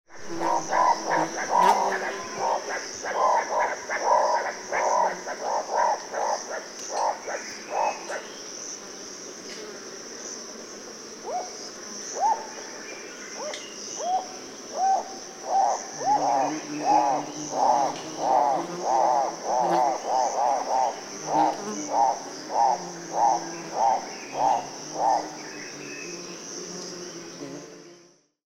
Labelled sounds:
Schalow's Turaco (Tauraco schalowi)
- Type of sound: call
- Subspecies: schalowi
- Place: Nyachisala Forest, Kakoma, Mwinilunga, Northwestern Province, Zambia
- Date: 2019-09-18 16:30